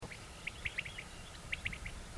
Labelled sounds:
Common Quail (Coturnix coturnix)
- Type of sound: song
- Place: Warwick (near Offchurch), Warwickshire, England, United Kingdom
- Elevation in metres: 90
- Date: 2013-05-17 10:30